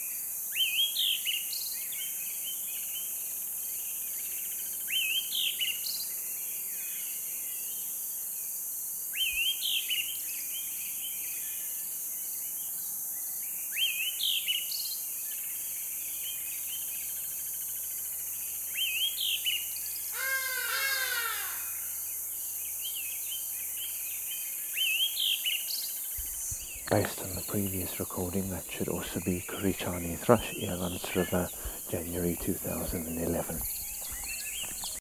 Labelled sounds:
Kurrichane Thrush (Turdus libonyana)
- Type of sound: song